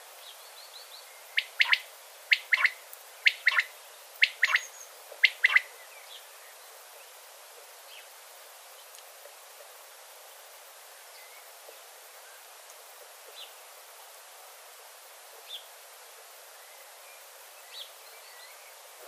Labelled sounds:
Common Quail (Coturnix coturnix)
- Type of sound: song
- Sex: male
- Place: Maumusson-Laguian, Gers, Midi-Pyrénées, France
- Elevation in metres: 120
- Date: 2013-06-27 10:30
- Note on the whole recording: In a wheatfield